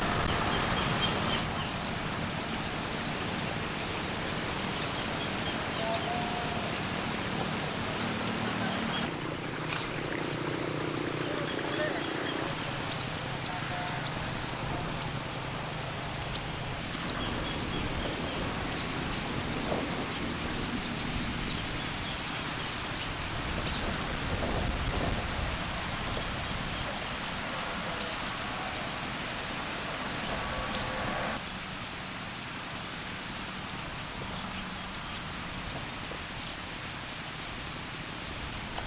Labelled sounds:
Eastern Yellow Wagtail (Motacilla tschutschensis)
- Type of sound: call
- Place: Lolayan, Bolaang Mongondow, North Sulawesi, Indonesia
- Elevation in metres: 300
- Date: 2013-09-23 10:00
- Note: Several birds in flight over rice paddies